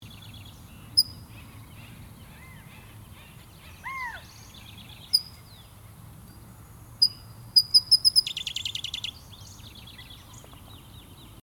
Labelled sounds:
California Towhee (Melozone crissalis)
- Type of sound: call, song
- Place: Ronald W. Casper Regional Park, Orange County, California, United States
- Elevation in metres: 140
- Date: 2023-05-19 06:00